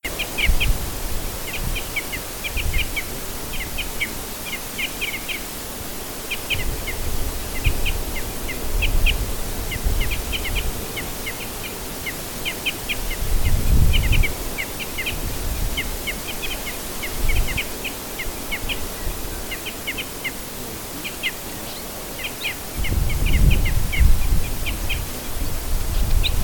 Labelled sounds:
Red Crossbill (Loxia curvirostra)
- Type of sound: alarm call
- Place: Arrondissement de Grenoble (near Chichilianne), Isere, Auvergne-Rhône-Alpes, France
- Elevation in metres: 1600
- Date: 2023-10-01 10:30